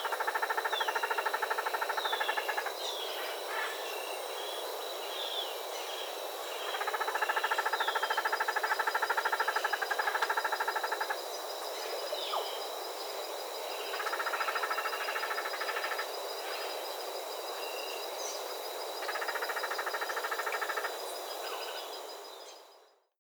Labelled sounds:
Dusky Spinetail (Synallaxis moesta)
- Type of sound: song